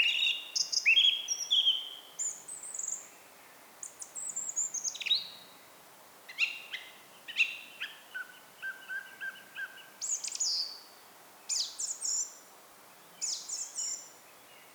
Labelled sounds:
Song Thrush (Turdus philomelos)
- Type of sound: song